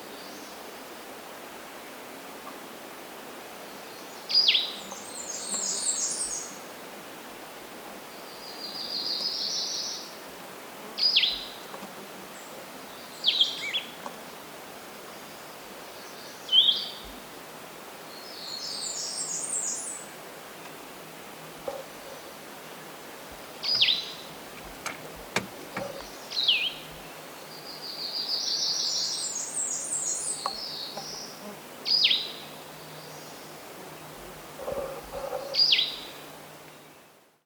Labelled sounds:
Blue-headed Vireo (Vireo solitarius)
- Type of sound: song